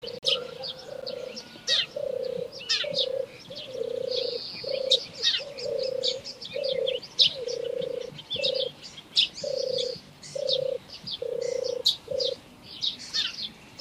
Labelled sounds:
European Turtle Dove (Streptopelia turtur)
- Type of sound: song
- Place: Oder-Spree (near Tauche), Brandenburg, Germany
- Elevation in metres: 60
- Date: 2015-05-25 06:35